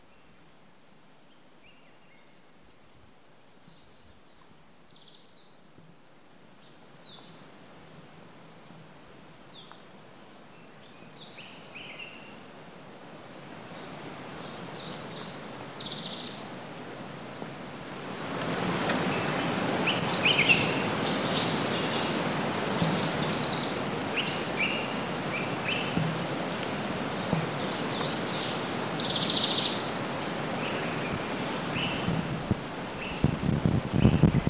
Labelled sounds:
Eastern Miombo Sunbird (Cinnyris manoensis)
- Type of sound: call, song
- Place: Dzalanyama Forest Reserve, Filimoni, Lilongwe, Central Region, Malawi
- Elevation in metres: 1300
- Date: 2015-08-14 10:00